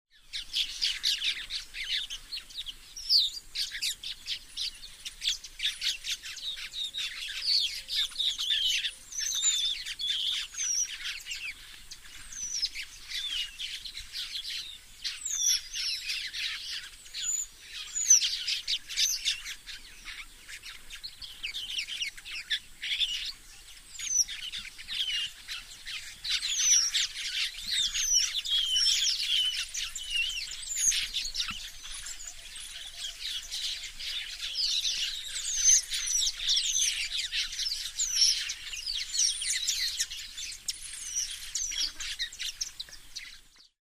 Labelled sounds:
Red-billed Quelea (Quelea quelea)